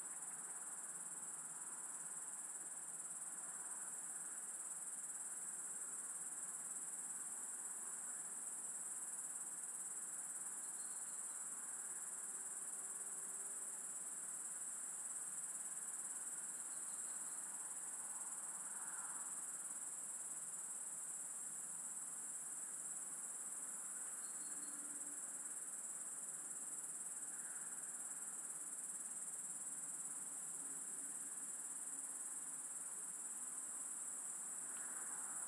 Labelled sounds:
Common Blackbird (Turdus merula)
- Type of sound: call